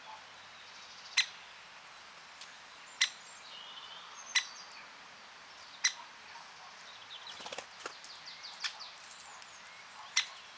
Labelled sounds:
Great Spotted Woodpecker (Dendrocopos major)
- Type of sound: call